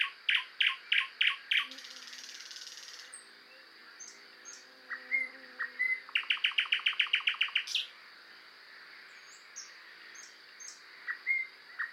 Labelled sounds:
Thrush Nightingale (Luscinia luscinia)
- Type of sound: song